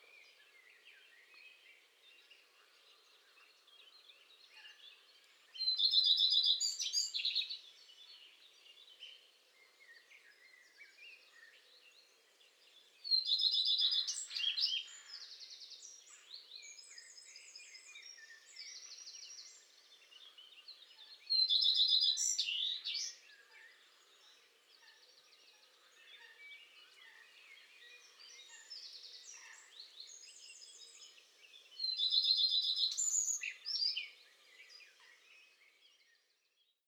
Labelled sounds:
Common Redstart (Phoenicurus phoenicurus)
- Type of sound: song